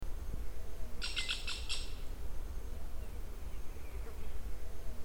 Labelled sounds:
Squirrel Cuckoo (Piaya cayana)
- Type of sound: call
- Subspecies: macroura
- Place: Forestal Belga (Cruce Caballero), San Pedro, Misiones, Argentina
- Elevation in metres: 420
- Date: 2019-10-12 10:00
- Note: BLL523-13 "AVES ARGENTINAS/AOP Inventario Fauna"